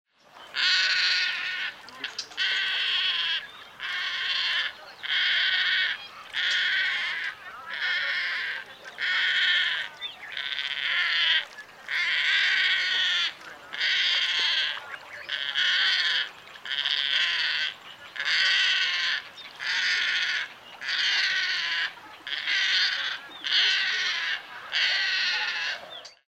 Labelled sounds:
Painted Stork (Mycteria leucocephala)
- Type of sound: call
- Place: Keoladeo National Park, Bharatpur, Rajasthan, India
- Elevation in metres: 170
- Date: 2019-02-19 11:00
- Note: Calls of immatures in a breeding colony